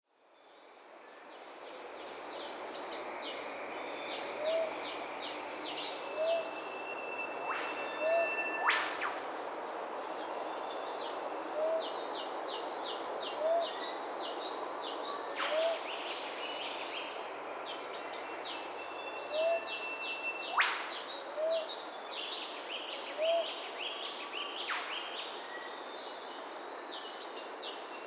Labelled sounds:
Brown Cuckoo-Dove (Macropygia phasianella)
- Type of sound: call
- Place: Malanda, Queensland, Australia
- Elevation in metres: 750
- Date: 2015-08-20 06:00